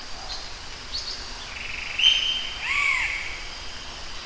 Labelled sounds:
Squirrel Cuckoo (Piaya cayana)
- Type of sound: ID certainty 100%. (Archiv. tape 324 side A track 39 seq. B)